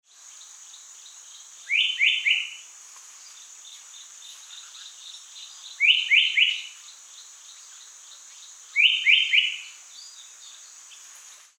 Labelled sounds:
Dusky Long-tailed Cuckoo (Cercococcyx mechowi)
- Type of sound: song
- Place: Kirimia, Semuliki National Park, Bundibugyo, Western Region, Uganda
- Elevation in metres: 700
- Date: 2015-03-07 10:00
- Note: One individual singing briefly from an exposed perch at mid-level. Habitat: primary evergreen forest